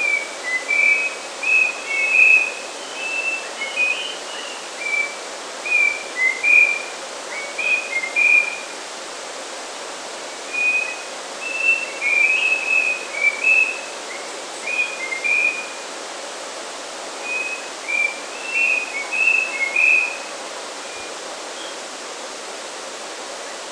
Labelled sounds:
Brush Cuckoo (Cacomantis variolosus)
- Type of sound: song